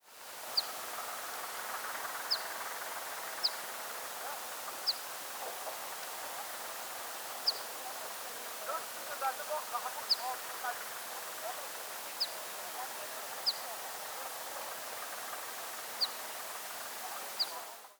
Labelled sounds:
Finsch's Wheatear (Oenanthe finschii)
- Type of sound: call
- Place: Kösebalci, Tarsus, Mersin, Turkey
- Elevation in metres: 60
- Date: 2020-12-23 15:40
- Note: Same bird as XC614253. High-pass filtered (2000Hz, 6dB). r-05 + pro-mini